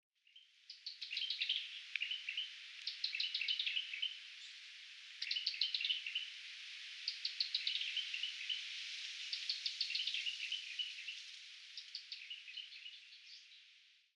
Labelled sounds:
Bar-throated Apalis (Apalis thoracica)
- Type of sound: song
- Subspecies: capensis
- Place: Overstrand Local Municipality (near Uilenkraal), Overberg District Municipality, Western Cape, South Africa
- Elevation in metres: 80
- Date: 2022-12-02 16:30